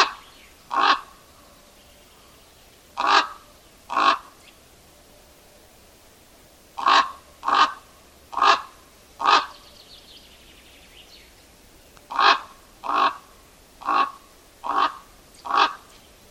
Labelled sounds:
Northern Raven (Corvus corax)
- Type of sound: call